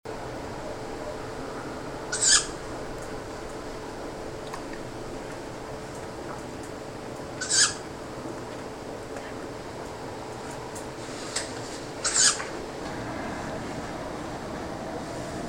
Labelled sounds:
Tawny Owl (Strix aluco)
- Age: juvenile
- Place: Soutelo de Aguiar, Vila Pouca de Aguiar Municipality, Vila Real, Portugal
- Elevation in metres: 850
- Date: 2015-06-08 22:30